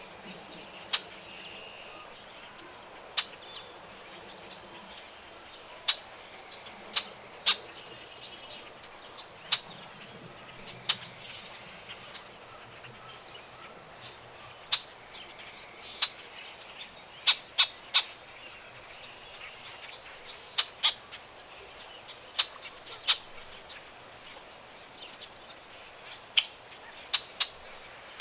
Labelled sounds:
Red-winged Blackbird (Agelaius phoeniceus)
- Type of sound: alarm call, call
- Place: Bartlett Pond, Manomet, Plymouth County, Massachusetts, United States
- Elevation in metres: 10
- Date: 2010-07-07
- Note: In response to a nearby cat